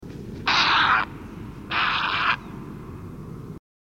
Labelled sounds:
Great Egret (Ardea alba)
- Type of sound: call
- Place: Le Montellier, Ain, Auvergne-Rhône-Alpes, France
- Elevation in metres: 280
- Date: 2018-12-28 08:30